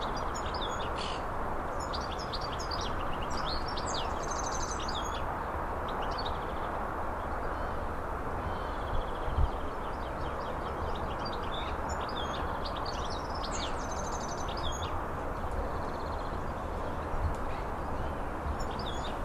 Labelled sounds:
European Goldfinch (Carduelis carduelis)